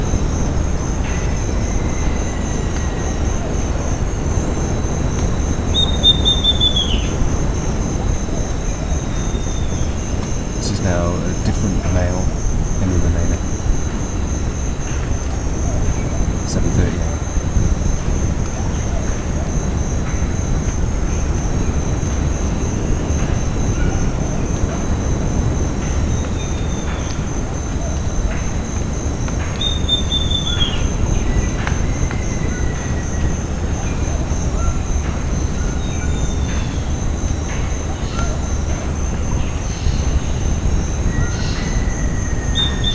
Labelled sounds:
Southern Chestnut-tailed Antbird (Sciaphylax hemimelaena)
- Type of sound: song
- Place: Bocas, Peru
- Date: 2009-07-20
- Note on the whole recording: track T2173